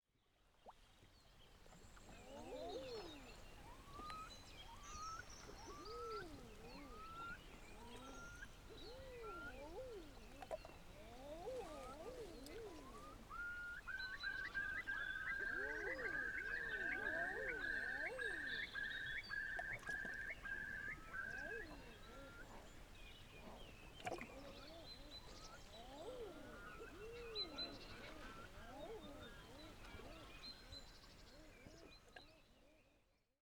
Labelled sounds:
Common Eider (Somateria mollissima)
- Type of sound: call, song
- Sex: female, male
- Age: adult
- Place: Kinloch, Isle of Rum, Scotland, United Kingdom
- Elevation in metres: 0
- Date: 2022-03-25 07:05